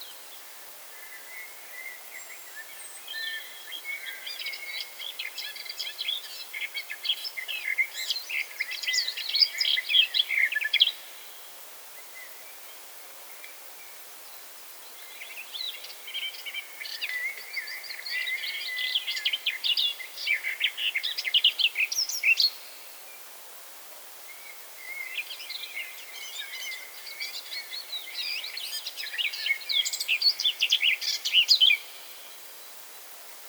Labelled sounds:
Garden Warbler (Sylvia borin)
- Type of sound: song